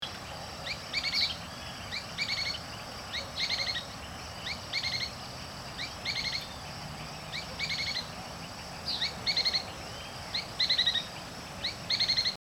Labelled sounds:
Spix's Spinetail (Synallaxis spixi)
- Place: Km 04 - Laurentino - Santa Catarina, Brazil
- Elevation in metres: 350
- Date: 2008-11-02 12:15